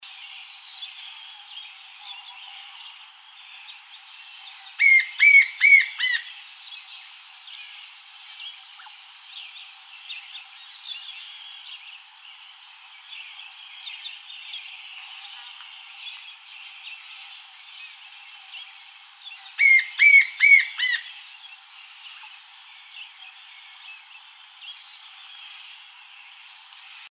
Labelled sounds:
Cream-colored Woodpecker (Celeus flavus)
- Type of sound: song
- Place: Finca San Jorge, Morelia/Caquetá, Colombia
- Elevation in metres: 240
- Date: 2022-01-01 16:00